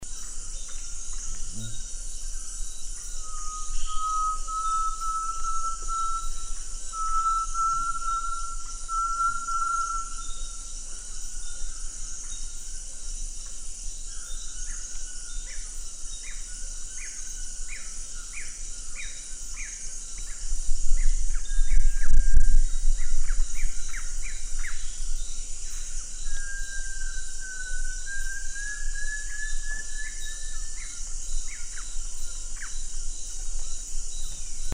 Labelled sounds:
Great Tinamou (Tinamus major)
- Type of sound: song
- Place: Cristalino Jungle Lodge, MT, Brazil
- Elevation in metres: 250
- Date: 2003-11-30 17:50
- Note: Terra firme forest. Natural. The first song is Tinamus major (thanks to Dan Lane for bringing this to my attention), the second is Crypturellus variegatus